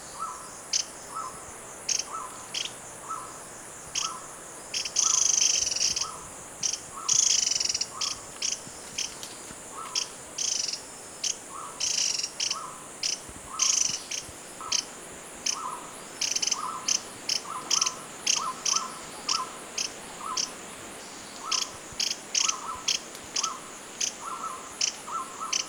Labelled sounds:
Slaty-bellied Tesia (Tesia olivea)
- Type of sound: call
- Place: Doi Inthanon National Park, KM 37.5, Thailand
- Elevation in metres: 1700
- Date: 2014-03-04 10:30
- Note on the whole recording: Two birds on forest floor and in low branches along bank above forest trail, opposite the 1665m (37,5km) marker